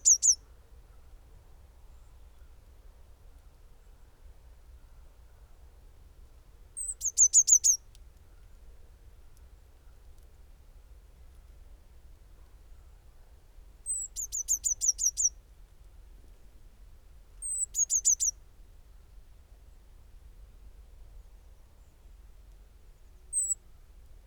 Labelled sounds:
Eurasian Blue Tit (Cyanistes caeruleus)
- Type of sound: call